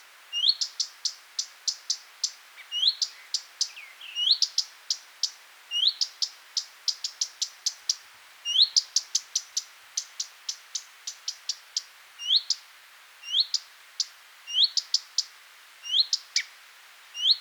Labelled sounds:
Common Redstart (Phoenicurus phoenicurus)
- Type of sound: alarm call
- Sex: male
- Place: Sorsele, Västerbotten County, Sweden
- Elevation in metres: 600
- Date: 2014-07-01 19:00